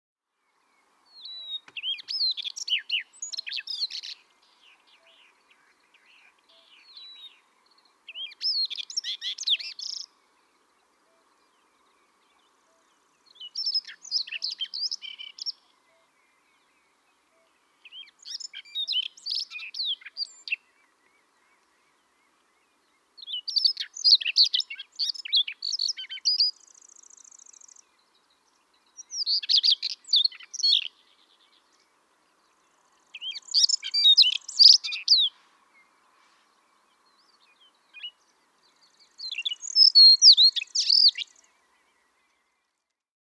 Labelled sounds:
Siberian Rubythroat (Calliope calliope)
- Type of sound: song
- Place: Kiritappu area, Hokkaido, Japan
- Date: 2015-06-02 17:00